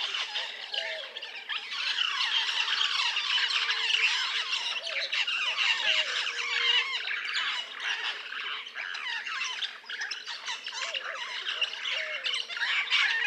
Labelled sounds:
White-fronted Amazon (Amazona albifrons)
- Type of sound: call